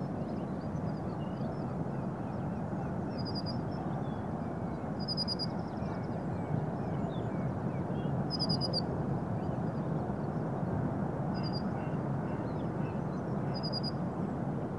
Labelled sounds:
Dunnock (Prunella modularis)
- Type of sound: call